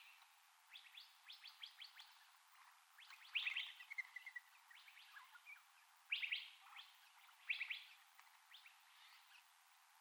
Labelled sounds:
Curve-billed Thrasher (Toxostoma curvirostre)
- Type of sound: call